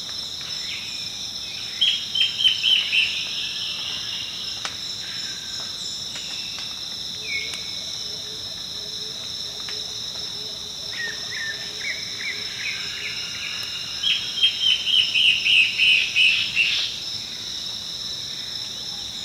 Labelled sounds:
Peruvian Warbling Antbird (Hypocnemis peruviana)
- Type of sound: song